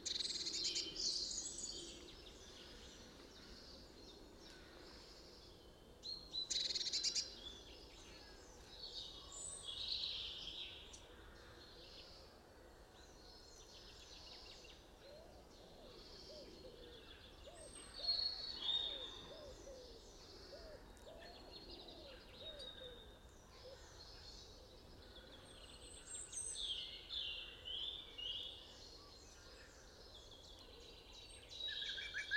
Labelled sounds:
European Green Woodpecker (Picus viridis)